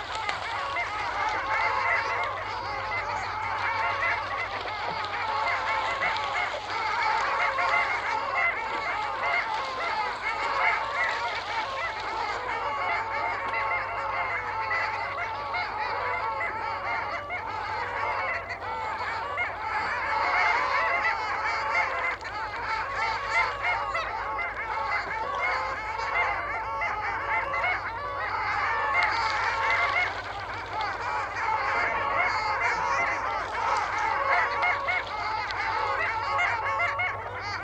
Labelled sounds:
Long-tailed Duck (Clangula hyemalis)
- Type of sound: song